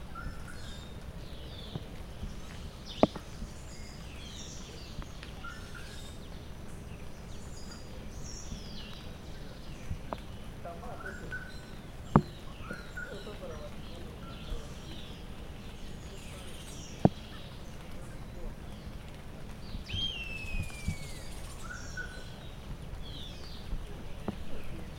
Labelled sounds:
Grey-lined Hawk (Buteo nitidus)
- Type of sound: call